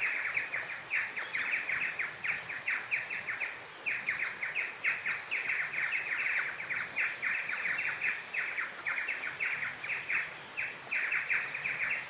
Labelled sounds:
Black-chested Jay (Cyanocorax affinis)
- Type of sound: alarm call